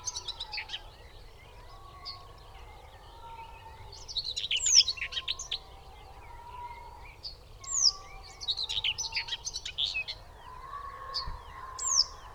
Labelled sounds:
Western Yellow Wagtail (Motacilla flava)